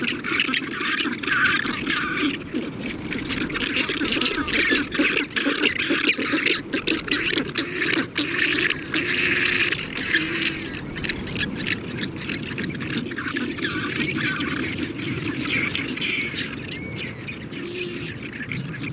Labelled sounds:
Southern Rockhopper Penguin (Eudyptes chrysocome)
- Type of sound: call